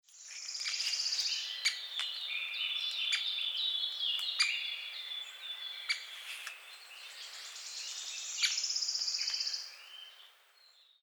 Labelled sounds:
Lesser Spotted Woodpecker (Dryobates minor)
- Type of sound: call
- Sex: male
- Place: Iłowo-Osada (near Gmina Iłowo-Osada), Działdowo County, Warmińsko-mazurskie, Poland
- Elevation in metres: 170
- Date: 2014-05-14 05:30